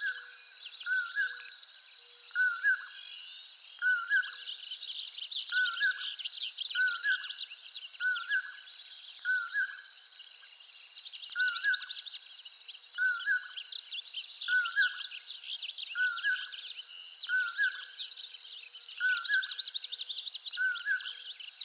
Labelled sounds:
Common Poorwill (Phalaenoptilus nuttallii)